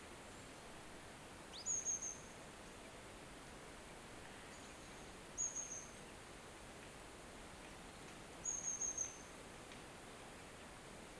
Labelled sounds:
Long-tailed Tit (Aegithalos caudatus)
- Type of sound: call
- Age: adult
- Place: Dubrava, Brescki rajon, Brest Region, Belarus
- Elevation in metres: 160
- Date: 2021-09-15 09:32